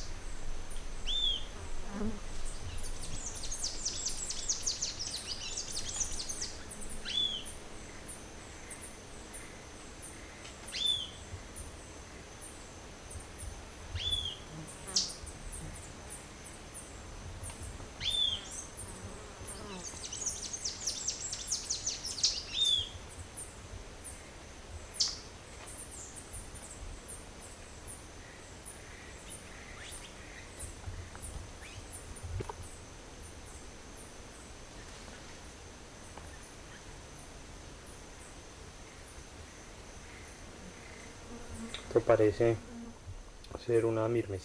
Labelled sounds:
Black-throated Antbird (Myrmophylax atrothorax)